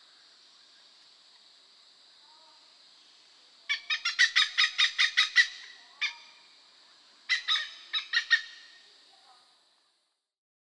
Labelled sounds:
Oriental Pied Hornbill (Anthracoceros albirostris)
- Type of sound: call